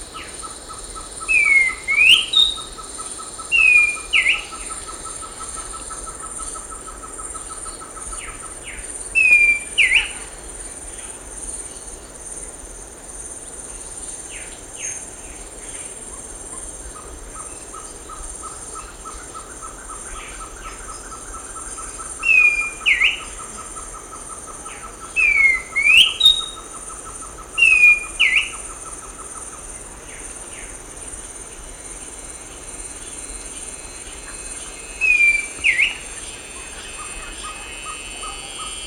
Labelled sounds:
Varzea Schiffornis (Schiffornis major)
- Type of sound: song